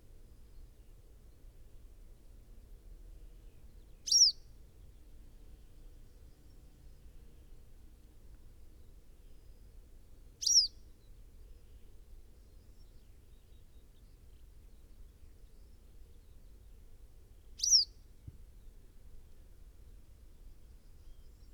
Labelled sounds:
Western Yellow Wagtail (Motacilla flava)
- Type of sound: call